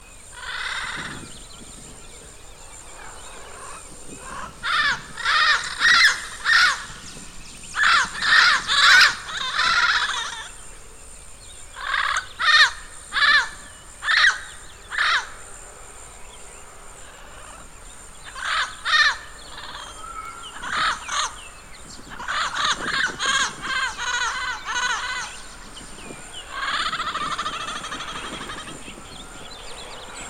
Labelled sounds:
Yellow-headed Amazon (Amazona oratrix)
- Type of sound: call
- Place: La Pesca area, Tamaulipas, Mexico
- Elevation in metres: 0
- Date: 2000-06-10 09:00
- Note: ID certainty 100%. (Archiv. tape 105 side B track 19 seq. C)